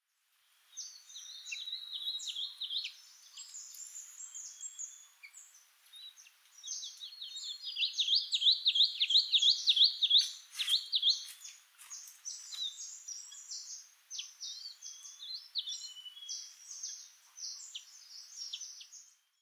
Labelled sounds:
Black-eared Shrike-babbler (Pteruthius melanotis)
- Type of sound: call, song
- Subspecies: melanotis
- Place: Phou Sam Soum, Xiangkhouang, Laos
- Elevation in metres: 2300
- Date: 2023-02-14 09:00
- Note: Same ind. as XC782033; probably a 2nd bird in background; not certain whether softer "tchup" contact calls are of this species